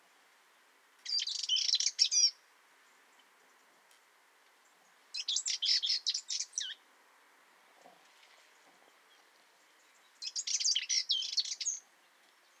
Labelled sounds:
Moltoni's Warbler (Curruca subalpina)
- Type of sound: song
- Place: Ersa, Haute-Corse, Corsica, France
- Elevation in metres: 0
- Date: 2019-04-15 07:00